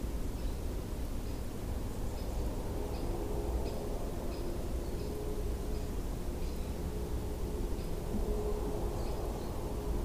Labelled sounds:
Great Spotted Woodpecker (Dendrocopos major)
- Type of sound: call
- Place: Bourtange, Markegenotenweg (near Bourtange), Westerwolde, Groningen, Netherlands
- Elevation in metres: 0
- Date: 2022-08-02 07:49